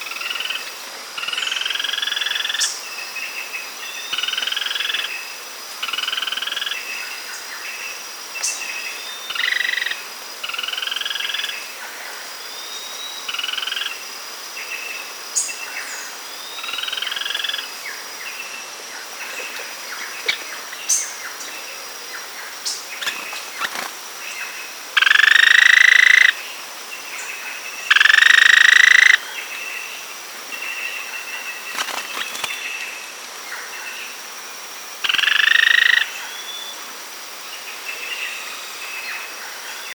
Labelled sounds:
Yellow Tyrannulet (Capsiempis flaveola)
- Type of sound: call